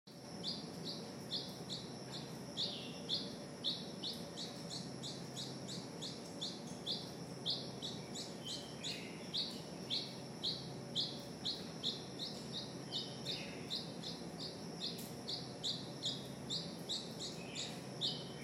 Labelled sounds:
Red-whiskered Bulbul (Pycnonotus jocosus)
- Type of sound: begging call, call, begging call from a chick
- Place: Hong Kong, Yuen Long District, New Territories, China
- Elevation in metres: 0
- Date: 2018-06-12 09:00